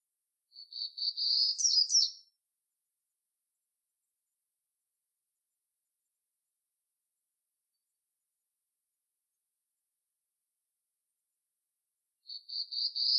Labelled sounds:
Townsend's Warbler (Setophaga townsendi)
- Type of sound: song
- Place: Yukon, Unorganized, Yukon, Yukon Territory, Canada
- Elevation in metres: 1000
- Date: 2017-06-15 06:30